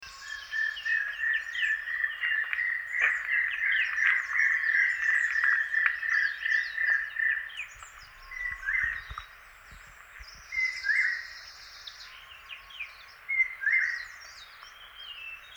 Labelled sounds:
Large Hawk-Cuckoo (Hierococcyx sparverioides)
- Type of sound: song
- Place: pangot uttarakhand, India
- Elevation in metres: 2200
- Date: 2016-04-05 08:30